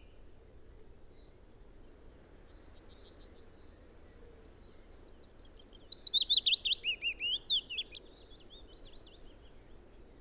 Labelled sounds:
Willow Warbler (Phylloscopus trochilus)
- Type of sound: song